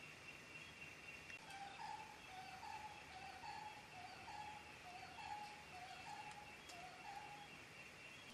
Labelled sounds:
Marbled Wood Quail (Odontophorus gujanensis)
- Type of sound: song
- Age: adult
- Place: Núcleo da VALE - Carajás, Parauapebas-PA, Pará, Brazil
- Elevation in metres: 650
- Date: 2023-09-10 11:09
- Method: in the hand